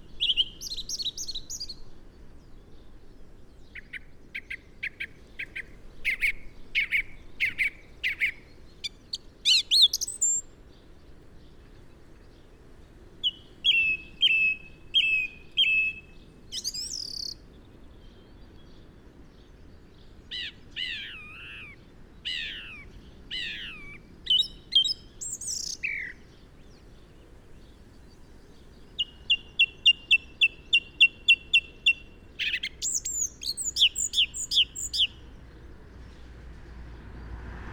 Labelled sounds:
Song Thrush (Turdus philomelos)
- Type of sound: song